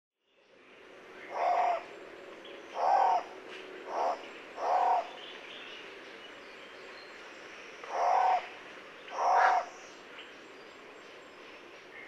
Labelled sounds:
Guinea Turaco (Tauraco persa)
- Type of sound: call
- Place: Abuko Nature Reserve, Gambia
- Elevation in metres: 10
- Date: 2018-06-19 10:45